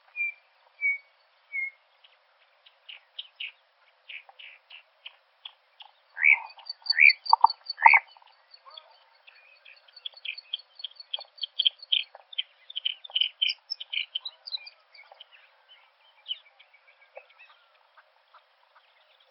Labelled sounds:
Chinspot Batis (Batis molitor)
- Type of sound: call
- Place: Klerksdorp, Southern DC, North West, South Africa
- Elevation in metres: 1400
- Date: 2018-11-17 05:30